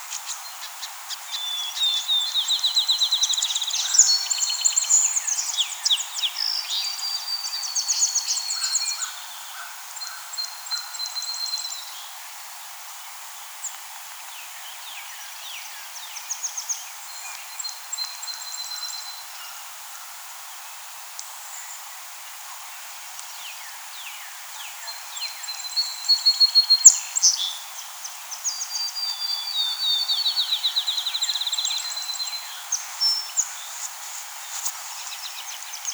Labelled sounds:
Field Sparrow (Spizella pusilla)
- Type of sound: song
- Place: MacCready Reserve, Liberty Township, Jackson County, Michigan, United States
- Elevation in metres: 320
- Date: 2024-04-01 09:45